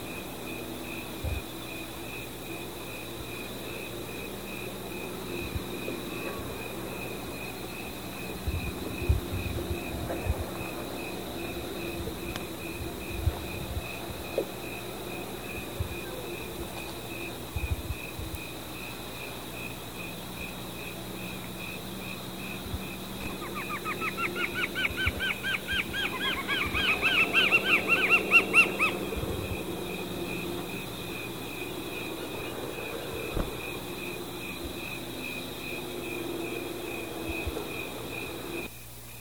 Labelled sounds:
Koepcke's Screech Owl (Megascops koepckeae)
- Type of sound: song
- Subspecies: hockingi
- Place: Abancay, 6km SW, on road to Andahuaylas, Apurimac dept., Peru
- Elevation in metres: 2200
- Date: 2007-06-22 18:00
- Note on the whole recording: Response to playback from a pair. After first few vocalizations, the closer vocalizations (after about 1:00) were given by the pair perched overhead in a bombacaceous tree. Presumably the male gives the lower call, the female the higher. Pair collected (DFL 2324, KF 62)